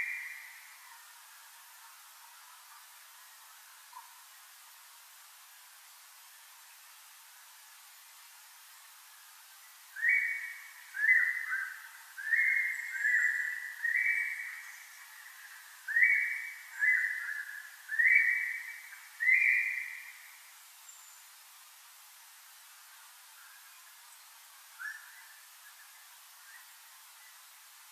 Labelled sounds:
Greater Spotted Eagle (Clanga clanga)